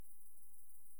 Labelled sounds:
Speckled Bush-cricket (Leptophyes punctatissima)
- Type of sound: calling song
- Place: Vaals, Vijlen, Groenenweg, Netherlands
- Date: 2017-09-01 22:00